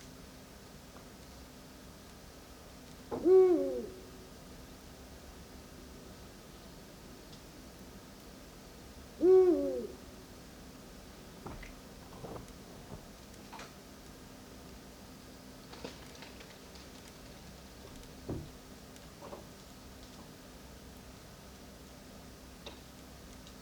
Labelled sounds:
Eurasian Eagle-Owl (Bubo bubo)
- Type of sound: song